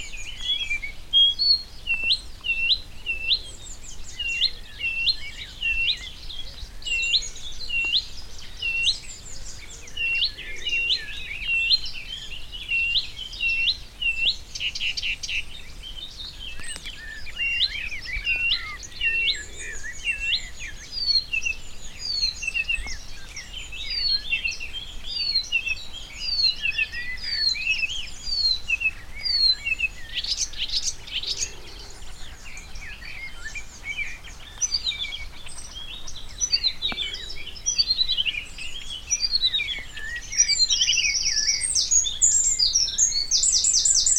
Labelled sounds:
Blyth's Reed Warbler (Acrocephalus dumetorum)
- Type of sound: song